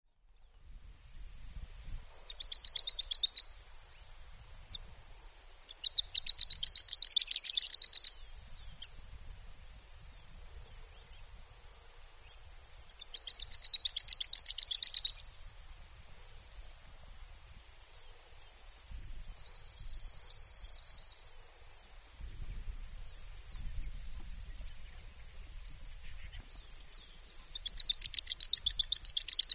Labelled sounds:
Scale-throated Earthcreeper (Upucerthia dumetaria)
- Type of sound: Song
- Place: Farellones, Santiago, Chile
- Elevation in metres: 2580
- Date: 2008-01-19 09:00